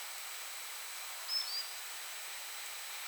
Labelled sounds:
Common Sandpiper (Actitis hypoleucos)
- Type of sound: nocturnal flight call
- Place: Hov, Uppsala, Uppsala län, Sweden
- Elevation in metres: 30
- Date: 2021-05-28 23:49